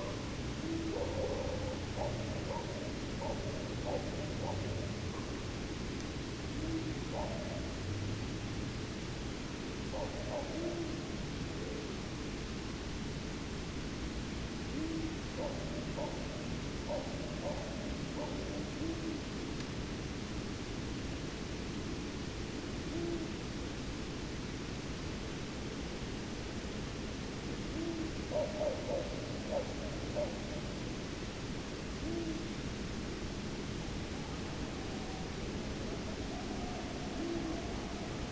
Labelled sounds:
Tawny Owl (Strix aluco)
- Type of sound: song